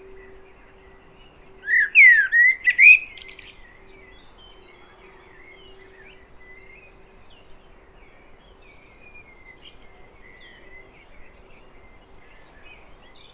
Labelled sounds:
Common Blackbird (Turdus merula)
- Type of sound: song